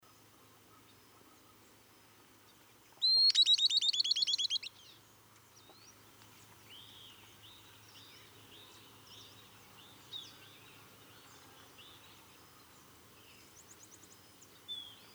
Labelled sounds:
Southern Beardless Tyrannulet (Camptostoma obsoletum)
- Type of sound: song
- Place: Porto Grande, AP. Campina south of town, Brazil
- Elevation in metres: 90
- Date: 2000-12-05 07:07
- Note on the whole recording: cerrado vegetation